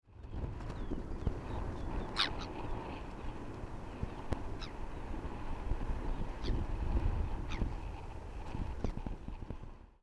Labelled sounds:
Sabine's Gull (Xema sabini)
- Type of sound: call
- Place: Barrow, North Slope Borough, Alaska, United States
- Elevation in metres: 0
- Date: 2017-06-12 18:39